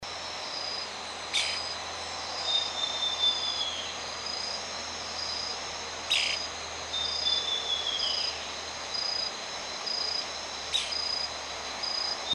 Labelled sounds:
Southern Chestnut-tailed Antbird (Sciaphylax hemimelaena)
- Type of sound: call
- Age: juvenile
- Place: Avispas, cerca de Villa Tunari, Chapare, Departamento de Cochabamba, Bolivia
- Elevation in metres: 380
- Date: 2000-02-19 06:30